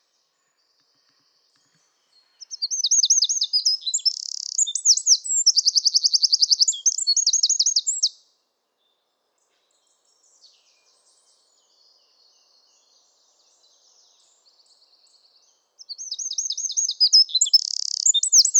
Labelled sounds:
Eurasian Wren (Troglodytes troglodytes)
- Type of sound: song
- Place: Ville-d'Avray, Hauts-de-Seine, Île-de-France, France
- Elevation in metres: 130
- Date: 2020-04-04 07:00